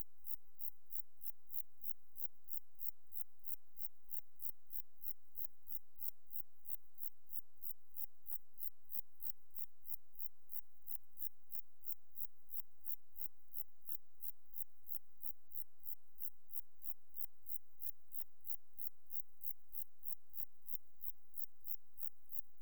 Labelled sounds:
Basque Bush-cricket (Zeuneriana abbreviata)
- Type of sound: calling song